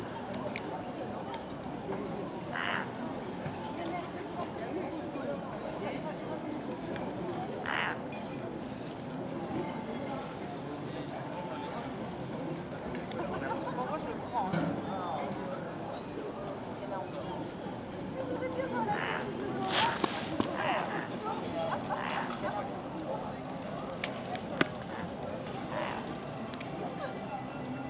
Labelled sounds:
Razorbill (Alca torda)
- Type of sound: call
- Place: Bastia, Haute-Corse, Corse, France
- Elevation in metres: 0
- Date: 2022-11-20 13:00
- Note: two together